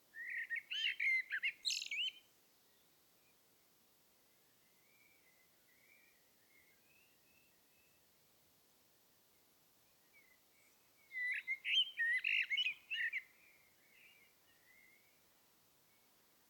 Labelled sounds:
Common Blackbird (Turdus merula)
- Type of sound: song